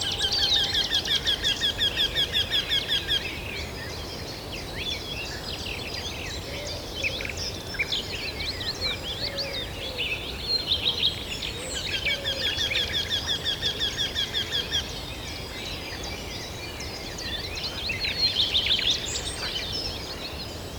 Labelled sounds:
Eurasian Wryneck (Jynx torquilla)
- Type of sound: song